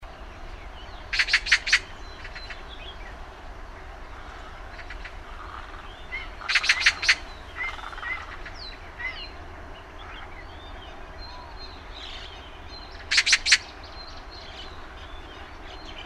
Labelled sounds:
Oriental Magpie (Pica serica)
- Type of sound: call
- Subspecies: serica
- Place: Maipo, Hong Kong, China
- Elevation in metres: 0
- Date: 2011-04-08 08:00